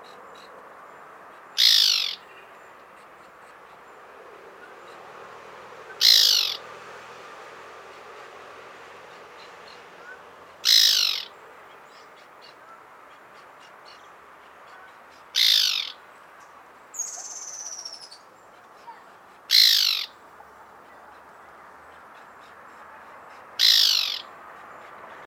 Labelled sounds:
Dusky Antbird (Cercomacroides tyrannina)
- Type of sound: call